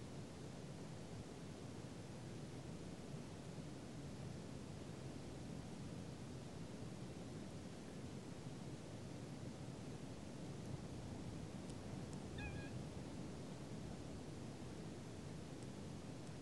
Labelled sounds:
Eurasian Coot (Fulica atra)
- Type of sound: nocturnal flight call